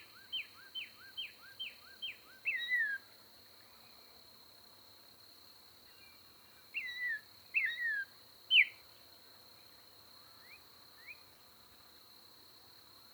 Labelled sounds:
Northern Cardinal (Cardinalis cardinalis)